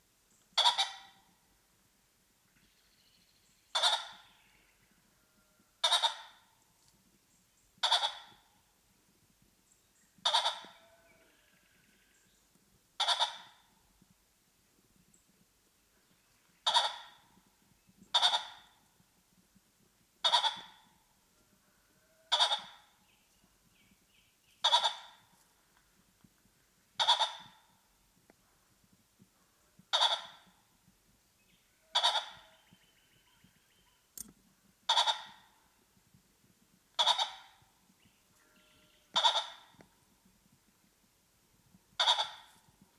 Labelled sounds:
Common Pheasant (Phasianus colchicus)
- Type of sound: call, song
- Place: Saint-Lucien, Eure-et-Loir, Centre-Val de Loire, France
- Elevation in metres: 140
- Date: 2021-04-19 21:30